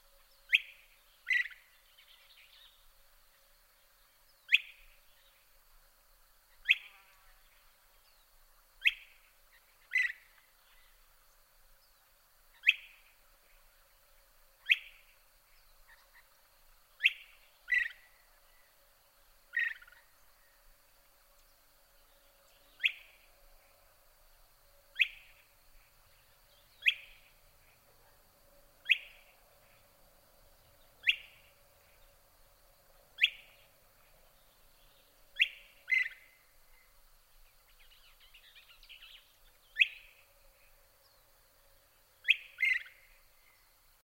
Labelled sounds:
Brown-crested Flycatcher (Myiarchus tyrannulus)
- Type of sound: call